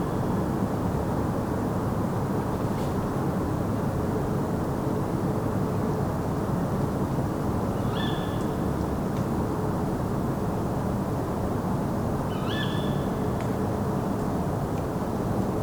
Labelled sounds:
Tawny Owl (Strix aluco)
- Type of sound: flight call